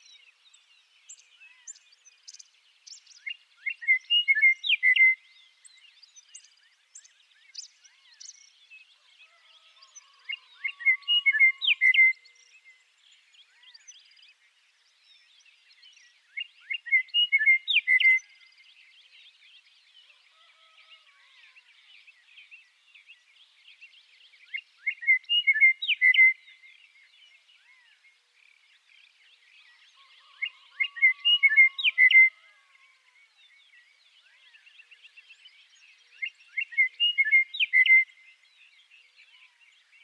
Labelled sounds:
Scott's Oriole (Icterus parisorum)
- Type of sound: dawn song